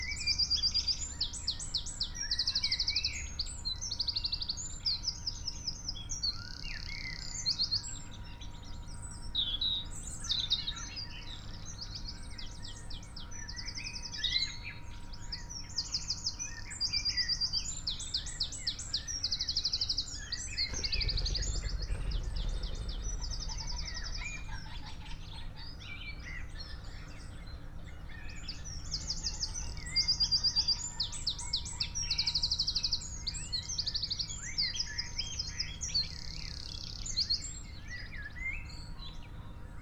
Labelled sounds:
Eurasian Wren (Troglodytes troglodytes)
- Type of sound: song
- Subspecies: troglodytes
- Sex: male
- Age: adult
- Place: Ryedale District (near West Lutton), North Yorkshire, England, United Kingdom
- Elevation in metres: 110
- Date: 2024-04-09 05:55
- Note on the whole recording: Wren song soundscape ... taken from unattended time edited extended recording ... background noise... passing roe deer 04:30